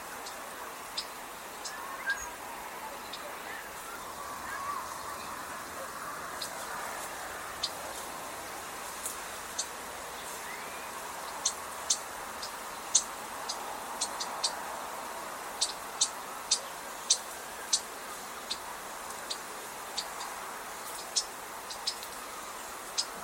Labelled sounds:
Cetti's Warbler (Cettia cetti)